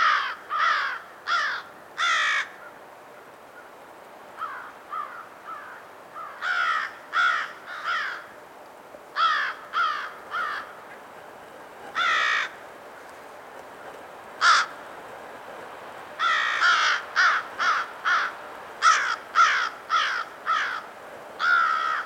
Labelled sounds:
American Crow (Corvus brachyrhynchos)
- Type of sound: call